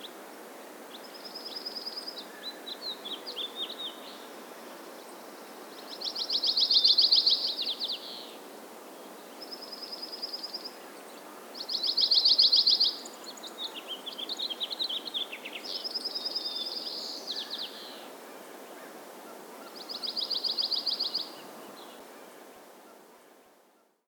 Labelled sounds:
Dark-eyed Junco (Junco hyemalis)
- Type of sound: song